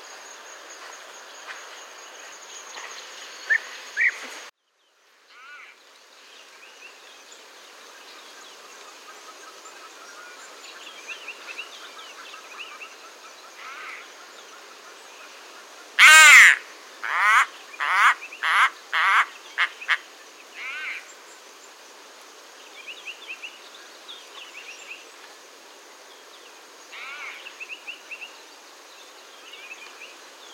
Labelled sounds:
Broad-billed Roller (Eurystomus glaucurus)